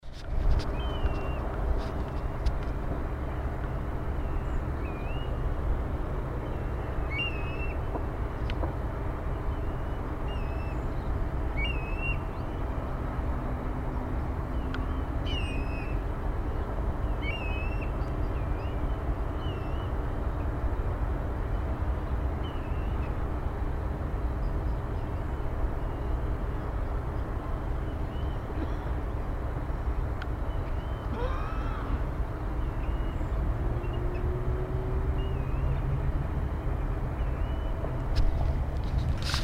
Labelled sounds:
Grey Plover (Pluvialis squatarola)
- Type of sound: call
- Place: Plaiaundi, Irun, Gipuzkoa, Euskadi, Spain
- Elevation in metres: 0
- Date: 2015-12-23 17:00